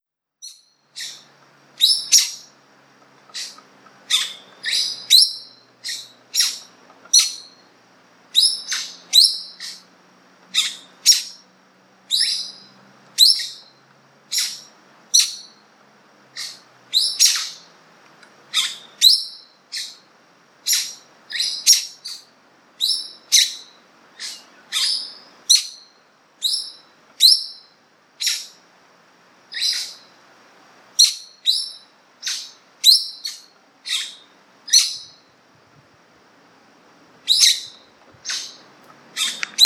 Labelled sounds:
Black-headed Saltator (Saltator atriceps)
- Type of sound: call
- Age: adult
- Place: El Naranjo, San Marcos, Departamento de Ocotepeque, Honduras
- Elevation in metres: 1500
- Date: 2023-02-28 09:30